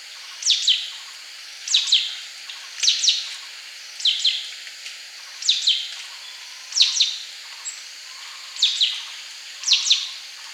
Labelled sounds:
Mountain Bulbul (Ixos mcclellandii)
- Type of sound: call